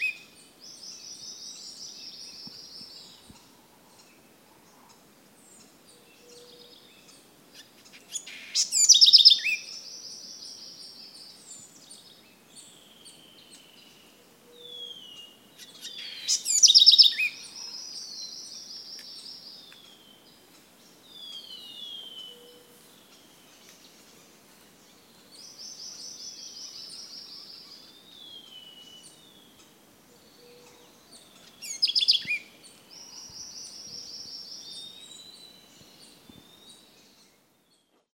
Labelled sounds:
House Wren (Troglodytes aedon)